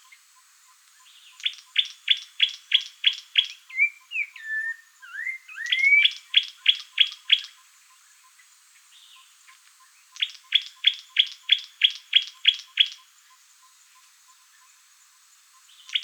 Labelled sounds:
Tanzanian Illadopsis (Illadopsis distans)